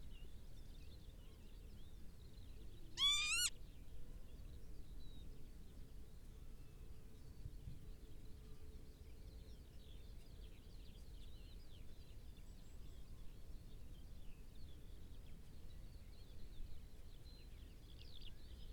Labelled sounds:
Northern Lapwing (Vanellus vanellus)
- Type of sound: call